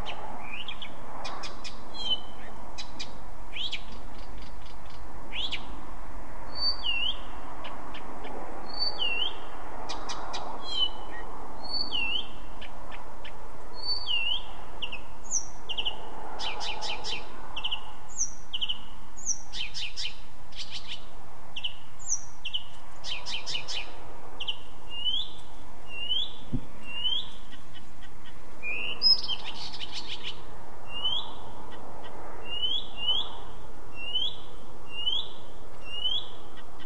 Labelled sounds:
Blyth's Reed Warbler (Acrocephalus dumetorum)
- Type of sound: song